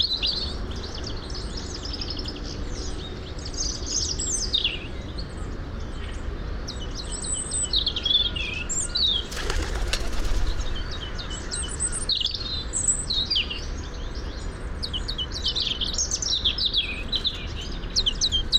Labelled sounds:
European Robin (Erithacus rubecula)
- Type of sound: song